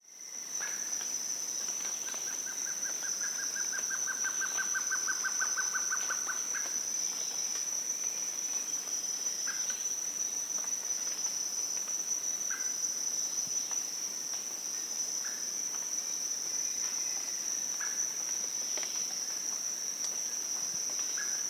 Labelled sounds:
Guianan Trogon (Trogon violaceus)
- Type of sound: song
- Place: Cabo Frio camp -- Biological Dynamics of Forest Fragments Project, Brazil
- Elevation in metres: 140
- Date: 2018-07-16 06:17